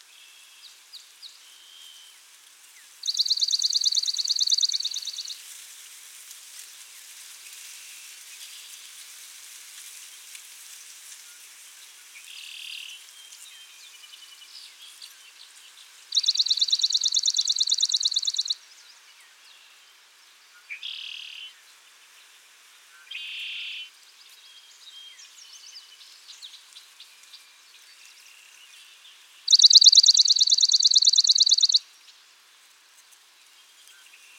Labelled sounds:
Swamp Sparrow (Melospiza georgiana)
- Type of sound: song